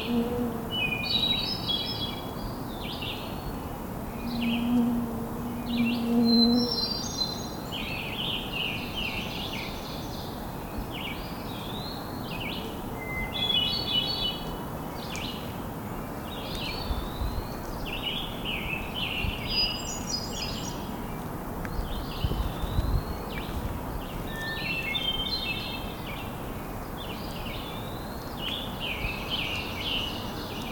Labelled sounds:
Hermit Thrush (Catharus guttatus)
- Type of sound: song